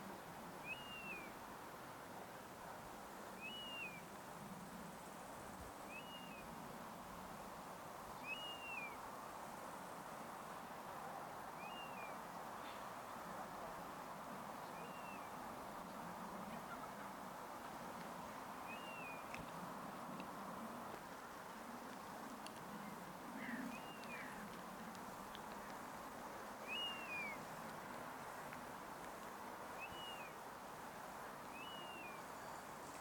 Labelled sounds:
European Honey Buzzard (Pernis apivorus)
- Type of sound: begging call, call
- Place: Herdenkingstuin (near Soest), Soest, Utrecht, Netherlands
- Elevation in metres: 20
- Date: 2022-08-18 16:00